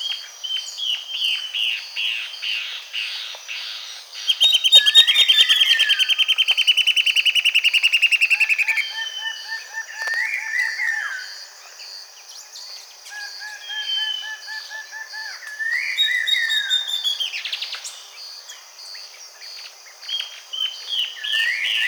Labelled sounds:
White-browed Antbird (Myrmoborus leucophrys)
- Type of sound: song